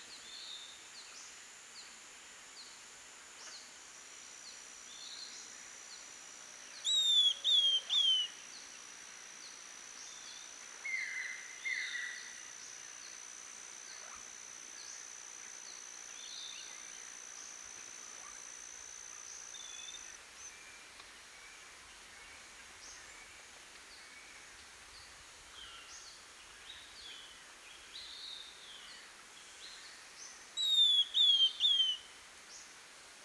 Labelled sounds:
Chestnut-crowned Becard (Pachyramphus castaneus)